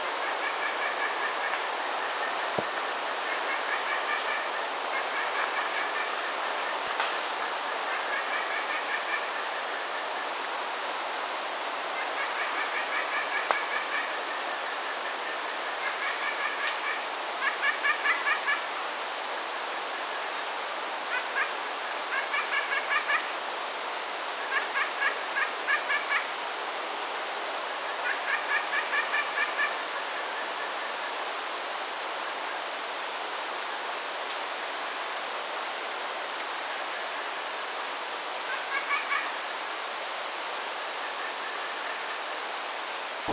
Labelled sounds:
Shelley's Greenbul (Arizelocichla masukuensis)
- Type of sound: call
- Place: Dibililo camp, Mafwemiro forest, Mpwapwa, Dodoma Region, Tanzania
- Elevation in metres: 1972
- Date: 2019-06-13 07:30
- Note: Volume increase applied using Audacity. Also, have cut away species. Also, applied a Stop band filter